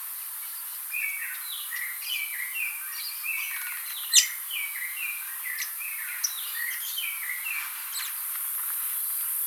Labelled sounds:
White-browed Robin-Chat (Cossypha heuglini)
- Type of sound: song
- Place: Karatu, Arusha Region, Tanzania
- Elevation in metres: 1500
- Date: 2018-06-12 18:30